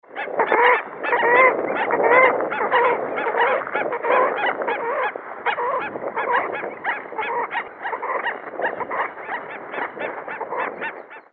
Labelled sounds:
Prikkskjeand (Anas platalea)
- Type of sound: song
- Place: Lampa, Region Metropolitana, Chile
- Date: 1999-11-19